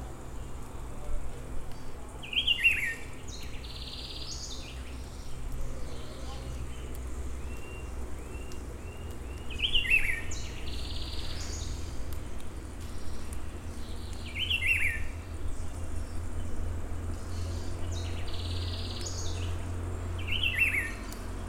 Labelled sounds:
Rufous-browed Peppershrike (Cyclarhis gujanensis)
- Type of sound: song